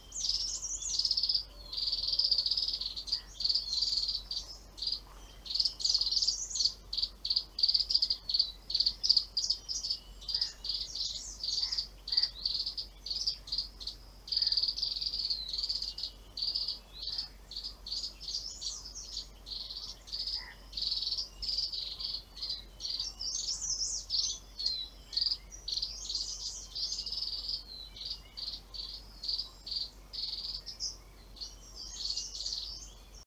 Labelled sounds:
Rufous-winged Fulvetta (Schoeniparus castaneceps)